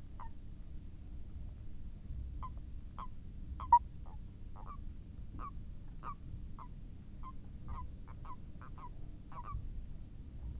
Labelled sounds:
Common Toad (Bufo bufo)
- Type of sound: advertisement call